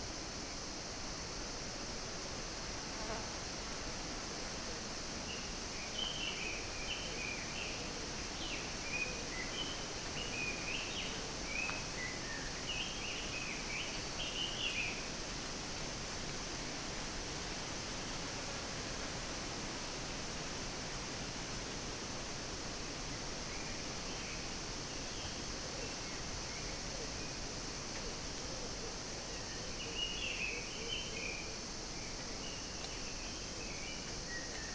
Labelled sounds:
Santa Cruz White-eye (Zosterops sanctaecrucis)
- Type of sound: song